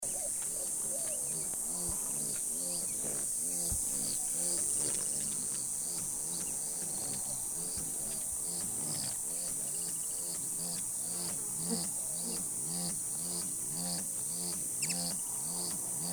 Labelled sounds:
Black-chinned Hummingbird (Archilochus alexandri)
- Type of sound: call
- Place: Portal, Arizona, United States
- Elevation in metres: 1400
- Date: 2012-06-14 18:35
- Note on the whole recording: long set of shuttle displays, then (fainter) a half dozen dive displays; calls are by the female